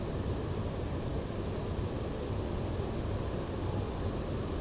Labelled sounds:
Redwing (Turdus iliacus)
- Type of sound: nocturnal flight call
- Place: Arrondissement de Caen (near Feuguerolles-Bully), Calvados, Normandie, France
- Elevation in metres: 60
- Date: 2021-10-15 01:34